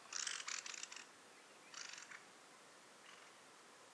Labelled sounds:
Mistle Thrush (Turdus viscivorus)
- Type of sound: flight call
- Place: Stolowe Mts. National Park, kłodzki, Województwo dolnośląskie, Poland
- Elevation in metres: 700
- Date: 2022-03-04 06:20
- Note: spruce forest, edge